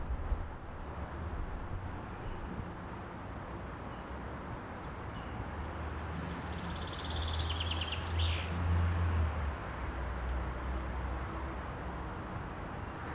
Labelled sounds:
Spotted Flycatcher (Muscicapa striata)
- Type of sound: song
- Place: Cork, Cork City, County Cork, Ireland
- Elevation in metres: 10
- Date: 2017-05-19 16:00
- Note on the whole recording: Presumed male in song, somewhat drowned out by a nearby river and low background traffic noise